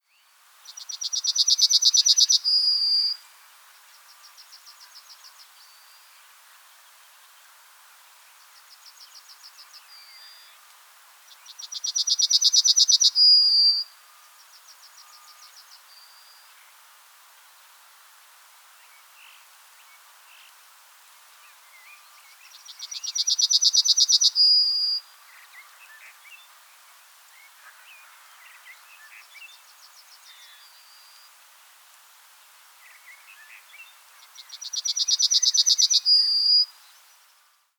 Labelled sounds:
Yellowhammer (Emberiza citrinella)
- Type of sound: song
- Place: Tychy, Tychy, śląskie, Poland
- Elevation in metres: 260
- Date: 2019-03-21 06:30
- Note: Meadows at the edge of the town, high pass filter 1800 Hz, ZOOM H1n